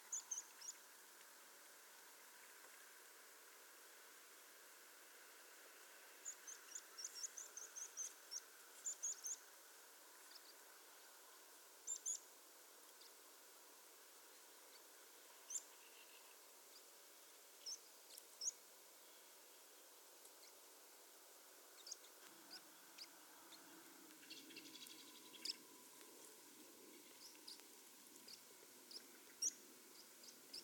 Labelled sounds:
Meadow Pipit (Anthus pratensis)
- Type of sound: flight call
- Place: Arrondissement de Dreux (near Saint-Lucien), Eure-et-Loir, Centre-Val de Loire, France
- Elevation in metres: 130
- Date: 2022-01-20 10:00